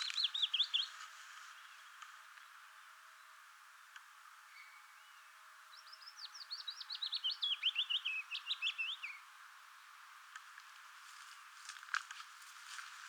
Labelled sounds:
Willow Warbler (Phylloscopus trochilus)
- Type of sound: song